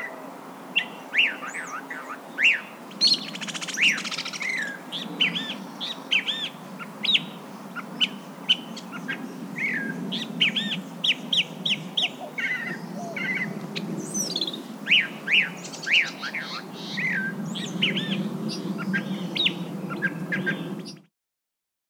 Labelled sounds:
Ocellated Thrasher (Toxostoma ocellatum)
- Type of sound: song